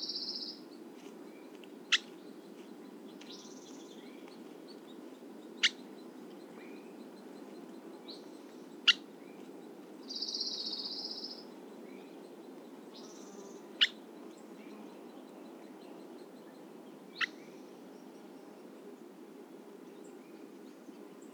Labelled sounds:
California Thrasher (Toxostoma redivivum)
- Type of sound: call